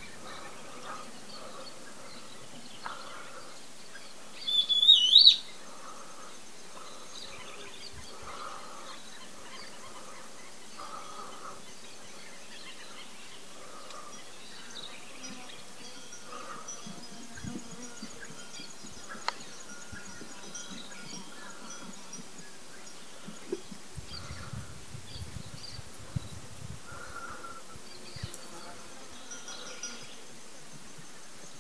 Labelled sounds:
Stripe-backed Antbird (Myrmorchilus strigilatus)
- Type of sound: song